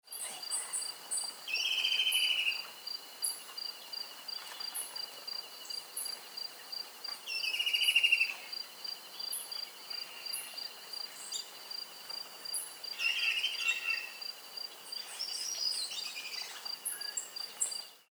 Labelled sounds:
Olive-backed Woodcreeper (Xiphorhynchus triangularis)
- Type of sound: song
- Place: RNA Arrierito Antioqueño, Anorí, Antioquia, Colombia
- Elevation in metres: 1500
- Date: 2017-01-23 09:12